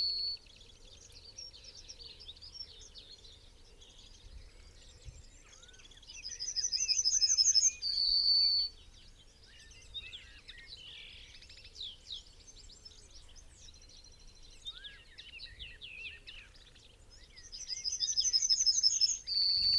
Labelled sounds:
Yellowhammer (Emberiza citrinella)
- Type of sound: song